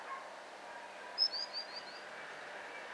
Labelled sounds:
Common Sandpiper (Actitis hypoleucos)
- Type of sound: flight call, nocturnal flight call
- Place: Aljarafe (near Sanlúcar la Mayor), Sevilla, Andalucía, Spain
- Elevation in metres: 140
- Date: 2023-04-15 06:00